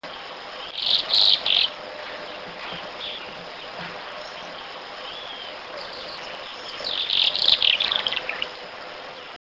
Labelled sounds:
White-rumped Swallow (Tachycineta leucorrhoa)
- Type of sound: call
- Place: Parque Vila do Rodeio, São Paulo - SP, Brazil
- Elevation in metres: 760
- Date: 2008-10-13 09:50